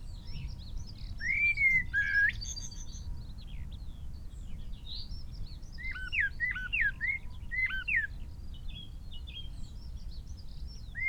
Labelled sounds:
Common Blackbird (Turdus merula)
- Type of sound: song